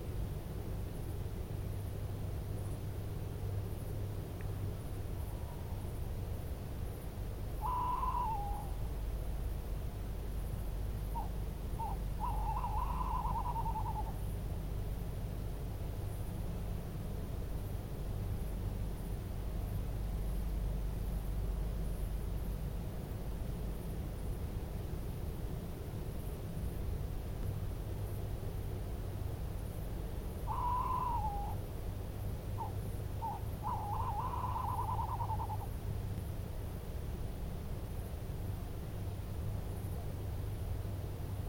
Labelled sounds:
Tawny Owl (Strix aluco)
- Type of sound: song